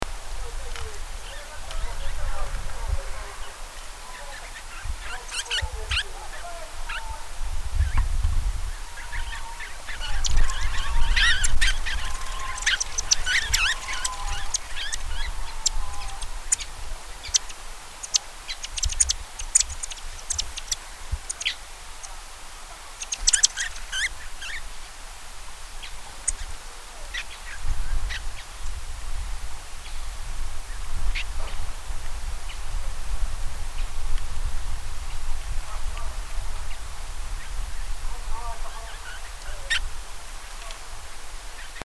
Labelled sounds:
Raimondi's Yellow Finch (Sicalis raimondii)
- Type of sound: call
- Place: Huarochirí, Departamento de Lima, Peru
- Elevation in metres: 1500
- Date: 2016-08-12 16:15